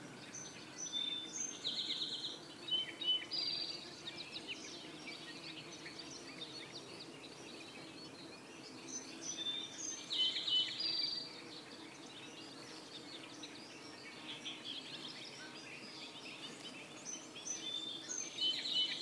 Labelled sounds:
Eastern Towhee (Pipilo erythrophthalmus)
- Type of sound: song